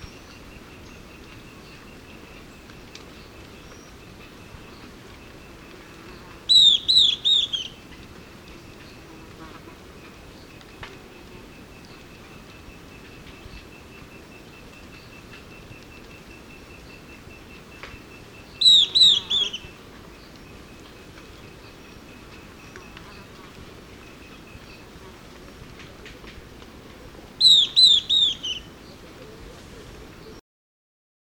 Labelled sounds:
Grey-breasted Flycatcher (Lathrotriccus griseipectus)
- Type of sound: song